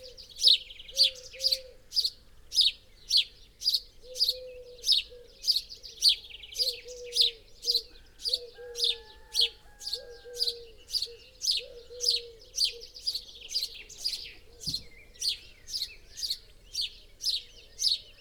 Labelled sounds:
House Sparrow (Passer domesticus)
- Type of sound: call